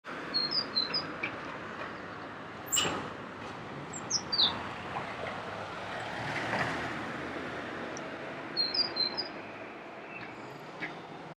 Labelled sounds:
Great Tit (Parus major)
- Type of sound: song
- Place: Abbiategrasso, Città Metropolitana di Milano, Lombardia, Italy
- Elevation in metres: 120
- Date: 2017-05-10 15:00